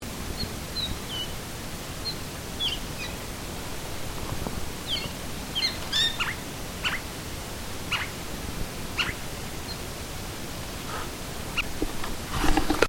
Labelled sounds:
Orange-cheeked Honeyeater (Oreornis chrysogenys)
- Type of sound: call
- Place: Grasberg, Freeport, Snow Mts, Papua, Indonesia
- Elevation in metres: 3800
- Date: 2000-08-02 18:16